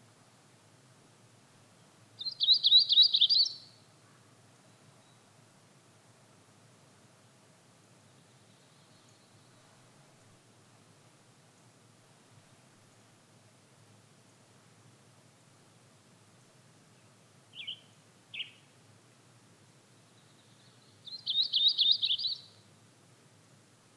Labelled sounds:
Audubon's Warbler (Setophaga auduboni)
- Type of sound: song